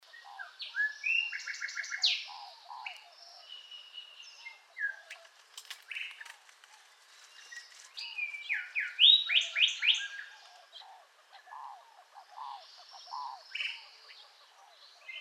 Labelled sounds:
Sinaloa Wren (Thryophilus sinaloa)
- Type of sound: song
- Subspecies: cinereus
- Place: Arroyo Mentidero y Rio Cuchujaqui, Sonora, Mexico
- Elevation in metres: 200
- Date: 2018-07-24 08:59
- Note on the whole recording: interval shortened by 1:10 at 0:30